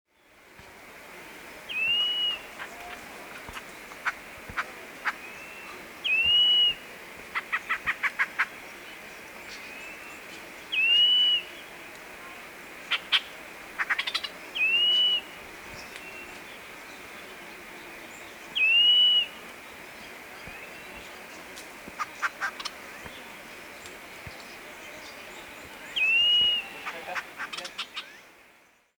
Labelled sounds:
Blue-naped Mousebird (Urocolius macrourus)
- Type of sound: call
- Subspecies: pulcher
- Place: Nchorora Spring, Lake Bogoria, Kenya
- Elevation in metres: 1000
- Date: 2018-11-03 10:20